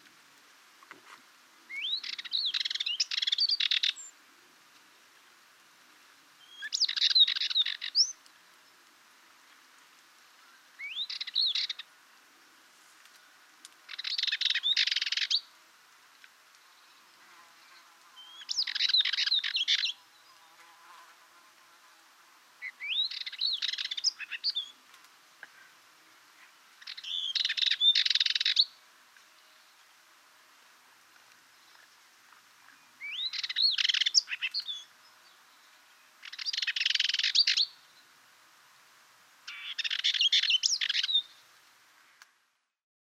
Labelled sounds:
Dartford Warbler (Curruca undata)
- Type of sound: song